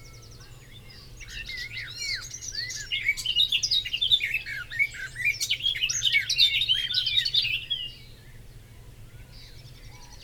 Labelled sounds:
Garden Warbler (Sylvia borin)
- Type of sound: song